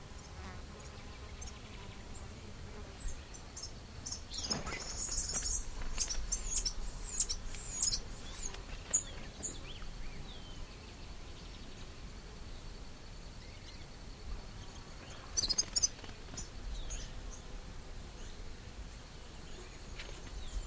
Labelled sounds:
Blue-capped Tanager (Sporathraupis cyanocephala)
- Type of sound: song
- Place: Tena, Laguna de pedro palo, Cundinamarca, Colombia
- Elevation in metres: 2000
- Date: 2005-08-22
- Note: Pareja disuctiendo